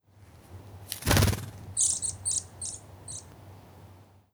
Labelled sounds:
Eurasian Nuthatch (Sitta europaea)
- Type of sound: call
- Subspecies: europaea
- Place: Järveküla, Tarvastu Parish, Viljandi County, Estonia
- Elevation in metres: 50
- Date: 2021-01-01 10:00
- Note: Zriirr-calls after release of a ringed bird. HPF, intervals shortened